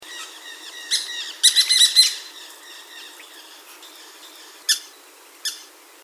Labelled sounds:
Pfrimer's Parakeet (Pyrrhura pfrimeri)
- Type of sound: song
- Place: Arredores rio Azuis, Aurora do Tocantins, Tocantins, Brazil
- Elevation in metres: 460
- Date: 2019-09-12 11:00